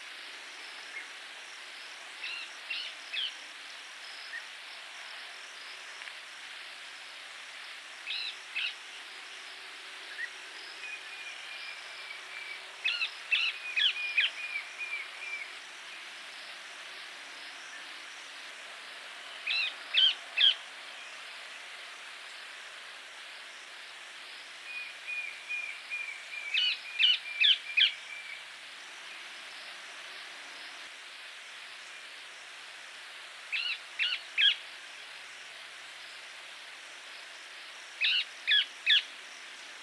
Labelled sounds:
Black-hooded Antwren (Formicivora erythronotos)